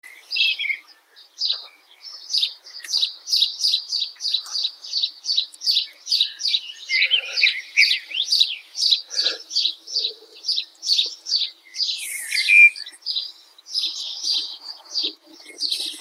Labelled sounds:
House Sparrow (Passer domesticus)
- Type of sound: call
- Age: adult
- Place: Bobingen / Schwettinger -in Bayern, Germany
- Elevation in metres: 516
- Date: 2018-05-11